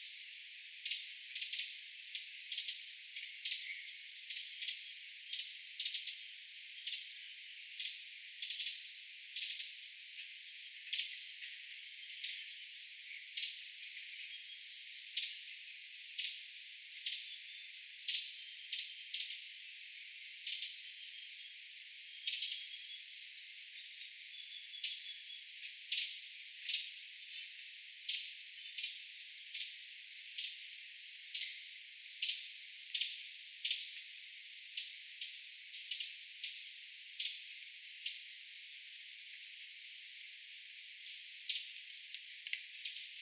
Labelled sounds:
Evergreen Forest Warbler (Bradypterus lopezi)
- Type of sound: call